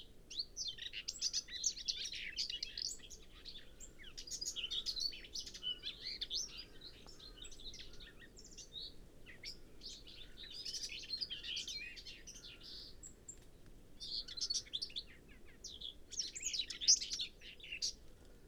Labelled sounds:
Common Whitethroat (Curruca communis)
- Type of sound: song
- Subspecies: communis
- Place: Ryedale District (near West Heslerton), North Yorkshire, England, United Kingdom
- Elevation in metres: 170
- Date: 2023-06-05 06:11